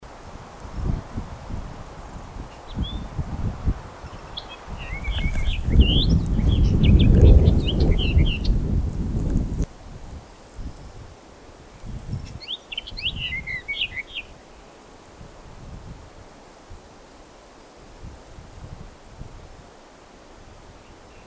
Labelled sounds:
Western Orphean Warbler (Curruca hortensis)
- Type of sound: song
- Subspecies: hortensis
- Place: La Montagne Noir. La Liviniere, France
- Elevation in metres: 200
- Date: 2011-05-11
- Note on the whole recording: One of three here in the vineyards, filtered for wind noise